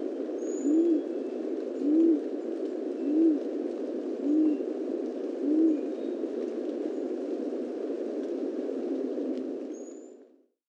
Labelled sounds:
Band-tailed Pigeon (Patagioenas fasciata)
- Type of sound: song